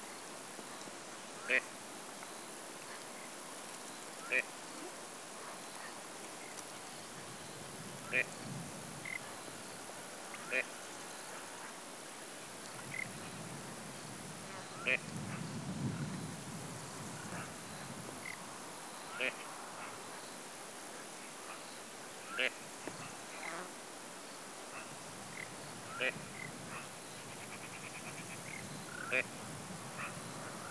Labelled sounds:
Gadwall (Mareca strepera)
- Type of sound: call
- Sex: male
- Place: Kurty, Ile District, Kazakhstan
- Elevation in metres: 500
- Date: 2022-06-16 15:41